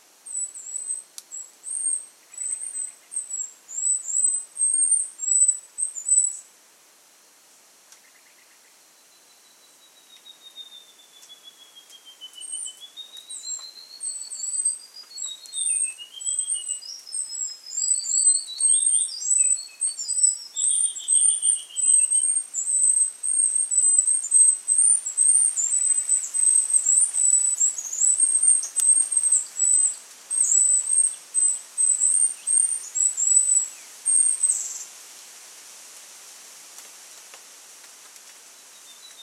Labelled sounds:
Bagobo Babbler (Leonardina woodi)
- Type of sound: song